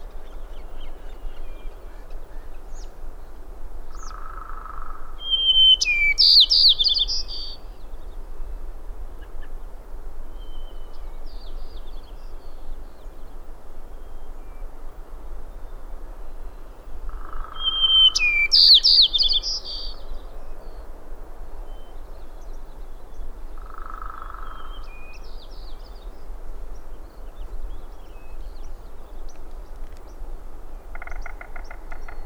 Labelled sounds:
White-crowned Sparrow (Zonotrichia leucophrys)
- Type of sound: song